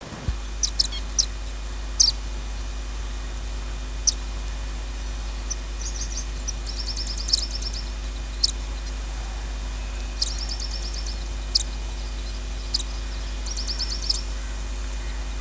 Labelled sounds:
Indian Silverbill (Euodice malabarica)
- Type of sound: call, song
- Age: adult
- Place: Chennai, Kanchipuram, Tamil Nadu, India
- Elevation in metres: 0
- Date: 2020-10-10 10:30